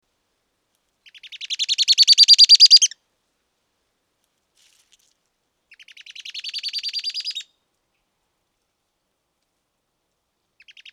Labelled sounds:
Black-throated Thistletail (Asthenes harterti)
- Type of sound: song
- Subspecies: harterti
- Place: Chuspipata, La Paz, Bolivia
- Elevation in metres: 3000
- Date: 2013-08-26 13:00
- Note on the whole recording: more normal song (though still in response to playback), from the same bird as in XC190379